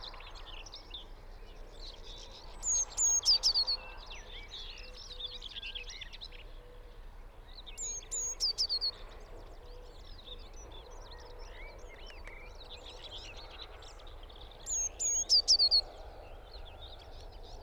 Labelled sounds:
Eurasian Blue Tit (Cyanistes caeruleus)
- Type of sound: song
- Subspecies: obscurus
- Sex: male
- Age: adult
- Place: Ryedale District (near Helperthorpe), North Yorkshire, England, United Kingdom
- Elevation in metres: 80
- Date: 2021-05-13 08:21